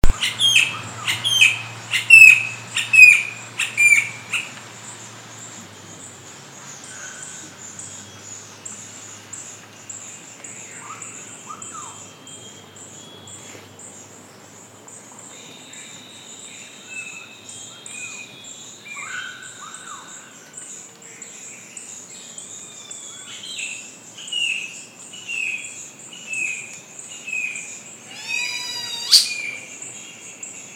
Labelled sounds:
White-throated Woodcreeper (Xiphocolaptes albicollis)
- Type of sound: song
- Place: Macaé de Cima, Nova Friburgo, RJ, Brazil
- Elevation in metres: 1300
- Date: 2014-10-04 09:39
- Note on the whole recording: Loud cascading fragments of song from bird about 15m away up hillside from road amid taller trees, with a second bird occasionally chiming in. Rating applies to nearest bird. Noise below 100Hz filtered